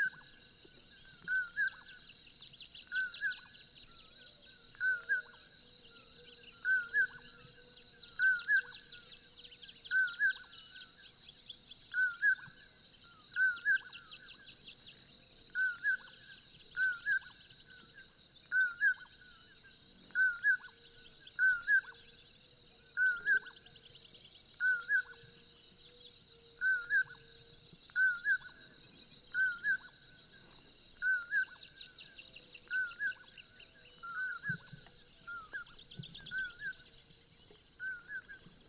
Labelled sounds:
Common Poorwill (Phalaenoptilus nuttallii)